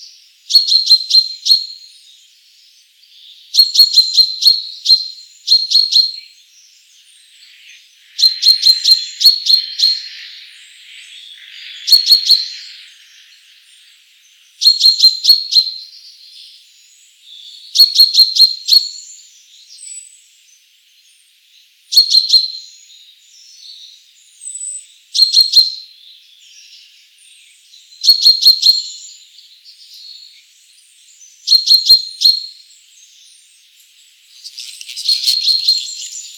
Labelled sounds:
Common Chaffinch (Fringilla coelebs)